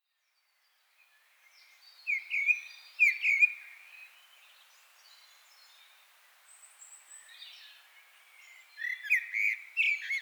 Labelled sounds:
Common Blackbird (Turdus merula)
- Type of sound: song
- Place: Essen-Werden, Ruhrgebiet, Nordrhein-Westfalen, Germany
- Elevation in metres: 80
- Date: 2018-03-11 06:09